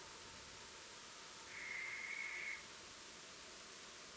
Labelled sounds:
Western Barn Owl (Tyto alba)
- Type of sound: flight call
- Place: Villepreux, Yvelines, Île-de-France, France
- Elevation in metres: 80
- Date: 2020-03-25 06:30